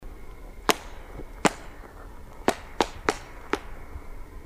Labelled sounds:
European Nightjar (Caprimulgus europaeus)
- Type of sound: flight call
- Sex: male
- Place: Knyszyn Forest (near Łukiany), Podlaskie Voivodeship, Poland
- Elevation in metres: 140
- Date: 2014-07-02 21:00
- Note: habitat: temperate coniferous forest on the edge of a fresh clearcutting weather: before a storm